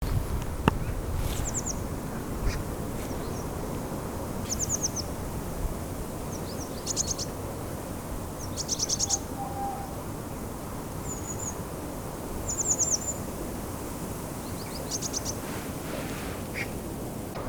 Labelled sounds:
Eurasian Blue Tit (Cyanistes caeruleus)
- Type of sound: call
- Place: Cheboksary, gorod Cheboksary, Chuvashskaya Respublika, Russian Federation
- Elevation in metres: 70
- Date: 2014-02-20 13:00